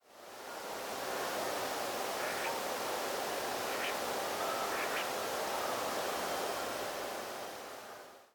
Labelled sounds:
Common Quail (Coturnix coturnix)
- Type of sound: nocturnal flight call
- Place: Tarnos, Landes, Nouvelle-Aquitaine, France
- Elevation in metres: 40
- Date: 2020-08-05 04:00
- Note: Filters used : high pass filter : 1500 kHz - 12 dB, amplify : 15dB, fade in, fade out